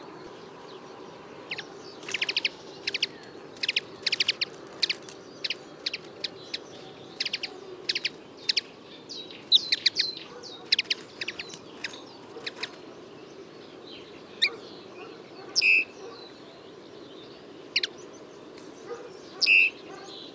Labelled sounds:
Common Linnet (Linaria cannabina)
- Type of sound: call, subsong
- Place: Aucugals, Nīcas pagasts, Latvia
- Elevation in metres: 0
- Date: 2006-06-23 08:45